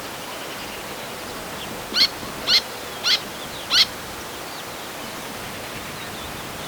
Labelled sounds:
Little Tern (Sternula albifrons)
- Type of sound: flight call
- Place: Cabanas de Tavira (near Cabanas), Tavira, Faro, Portugal
- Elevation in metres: 0
- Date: 2019-05-04 12:23